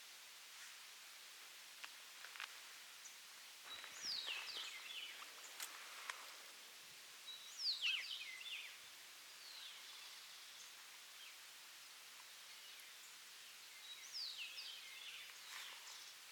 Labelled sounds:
Eastern Meadowlark (Sturnella magna)
- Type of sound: song